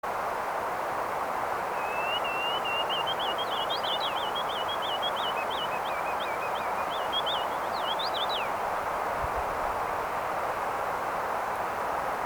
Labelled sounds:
Grey-tailed Tattler (Tringa brevipes)
- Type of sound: song
- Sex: male
- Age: adult
- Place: Momskiy Natsional'nyy Ulus, Sakha Republic, Russian Federation
- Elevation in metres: 1200
- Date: 2021-06-28 08:00